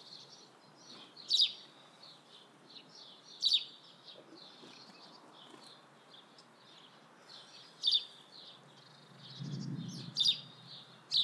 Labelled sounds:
House Sparrow (Passer domesticus)
- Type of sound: call